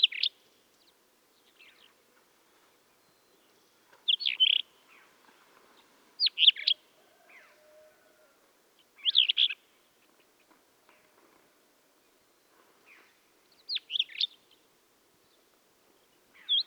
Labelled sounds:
Red-tailed Wheatear (Oenanthe chrysopygia)
- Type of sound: song